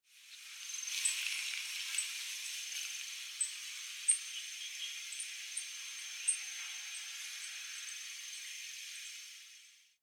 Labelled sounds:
Tristram's Bunting (Emberiza tristrami)
- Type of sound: call
- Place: Cape Nanhui, China
- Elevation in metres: 0
- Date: 2020-10-17 12:00